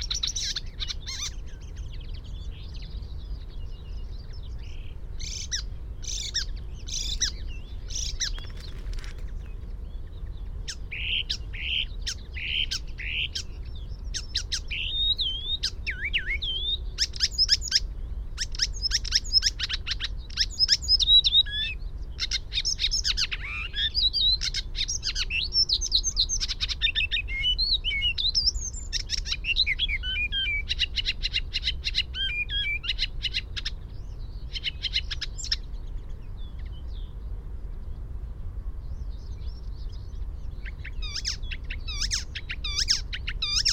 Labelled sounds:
Icterine Warbler (Hippolais icterina)
- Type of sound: song